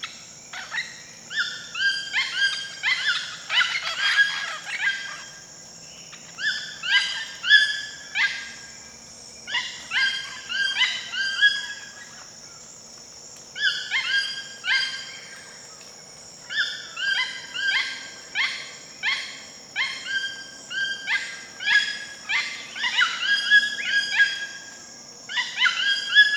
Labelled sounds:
White-throated Toucan (Ramphastos tucanus)
- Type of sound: canto